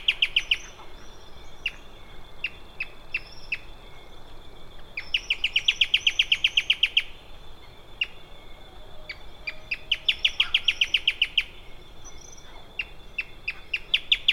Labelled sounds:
Band-tailed Hornero (Furnarius figulus)
- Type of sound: dawn song